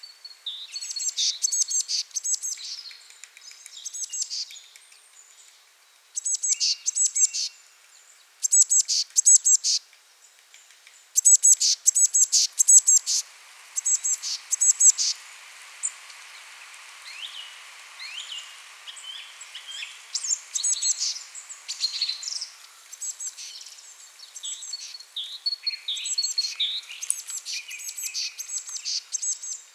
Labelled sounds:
Eurasian Blue Tit (Cyanistes caeruleus)
- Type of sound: call
- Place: Włodawa, włodawski, lubelskie, Poland
- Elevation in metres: 170
- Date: 2019-03-19 09:00